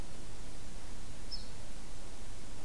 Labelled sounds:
Ortolan Bunting (Emberiza hortulana)
- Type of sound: nocturnal flight call
- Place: Bolquère, Pyrénées-Orientales, Occitanie, France
- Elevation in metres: 1700
- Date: 2021-09-18 03:30